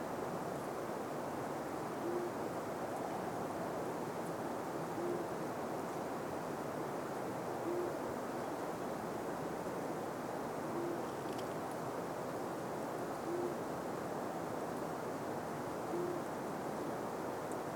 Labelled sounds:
Long-eared Owl (Asio otus)
- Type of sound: song